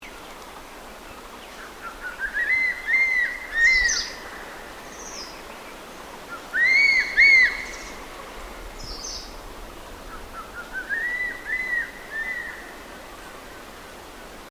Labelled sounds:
Crested Serpent Eagle (Spilornis cheela)
- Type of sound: song
- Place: Bompu, Arunachal Pradesh, India
- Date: 2009-02-16
- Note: Flying bird